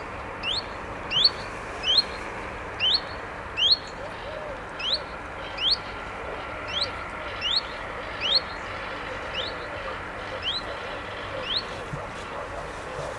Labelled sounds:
Common Chiffchaff (Phylloscopus collybita)
- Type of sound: call